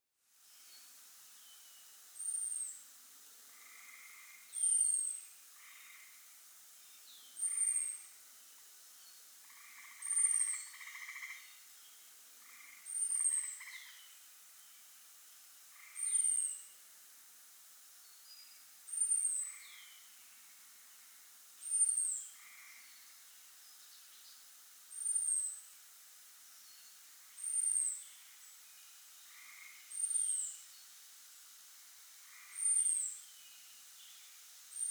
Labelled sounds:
American Robin (Turdus migratorius)
- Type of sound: alarm call
- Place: Oxbow NWR, Massachusetts, United States
- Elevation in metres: 70
- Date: 2012-05-16 16:38